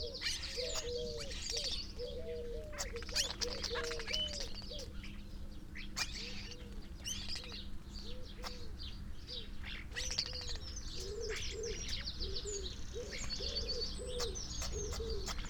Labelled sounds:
Common Starling (Sturnus vulgaris)